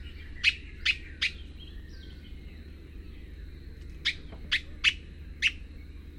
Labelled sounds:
Grand Comoro Brush Warbler (Nesillas brevicaudata)
- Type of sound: call
- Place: Oichili, Ngazidja, Comoros
- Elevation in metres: 1900
- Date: 2017-10-10 08:00